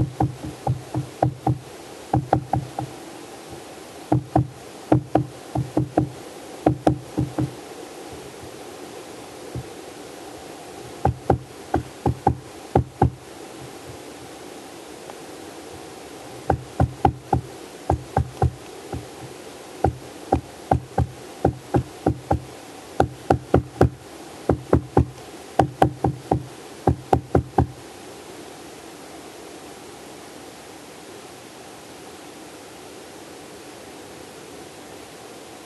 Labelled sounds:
Black Woodpecker (Dryocopus martius)
- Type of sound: drumming